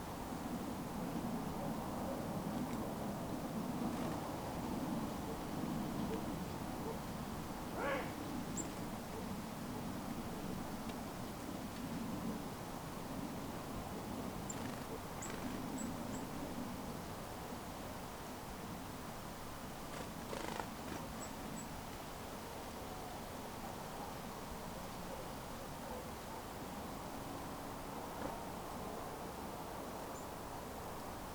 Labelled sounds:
Eurasian Eagle-Owl (Bubo bubo)